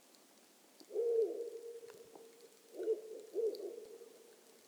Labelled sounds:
Ural Owl (Strix uralensis)
- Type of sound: song
- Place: Sjulsmark, Västerbottens län, Sweden
- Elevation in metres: 90
- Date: 2018-03-06 23:30
- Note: Exact location not shown